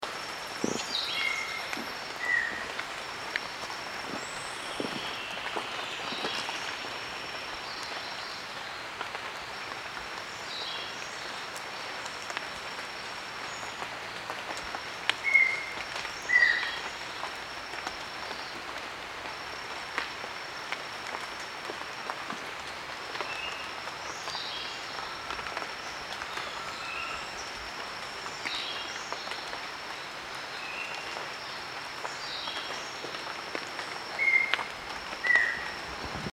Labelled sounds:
Chestnut-backed Antbird (Poliocrania exsul)
- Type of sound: song
- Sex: male
- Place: Wilson Botanical Garden, Las Cruces, Puntaneras, Costa Rica
- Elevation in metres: 1200
- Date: 2019-07-26 07:00